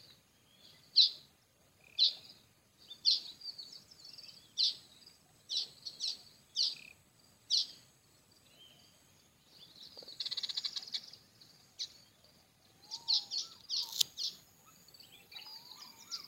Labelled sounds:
Rüppell's Weaver (Ploceus galbula)
- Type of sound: call